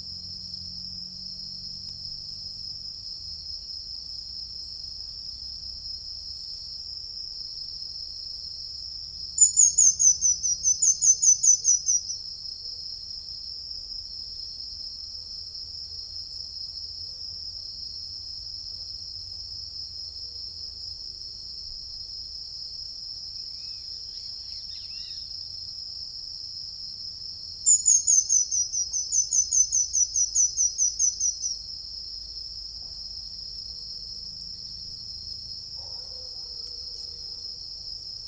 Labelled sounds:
Pin-tailed Manakin (Ilicura militaris)
- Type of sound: song